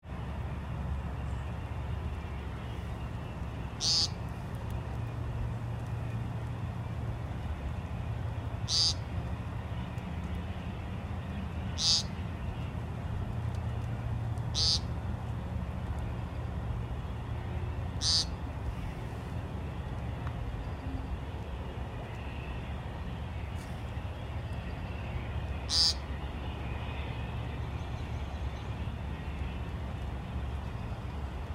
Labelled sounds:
American Woodcock (Scolopax minor)
- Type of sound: call
- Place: Red Jacket River Front Park (near Buffalo), Erie County, New York, United States
- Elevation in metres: 180
- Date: 2022-03-19 19:37